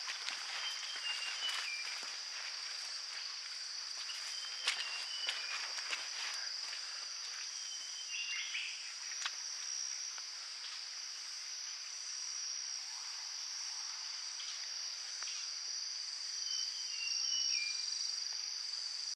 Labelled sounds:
Rusty Mouse-warbler (Origma murina)
- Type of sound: song